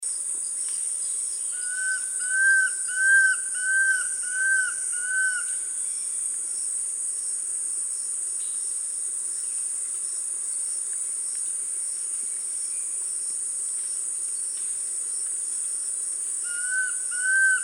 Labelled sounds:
Fasciated Antshrike (Cymbilaimus lineatus)
- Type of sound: Song
- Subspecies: intermedius
- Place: Caxiuanã Scientific Station, Brazil
- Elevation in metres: 12
- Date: 2005-11-06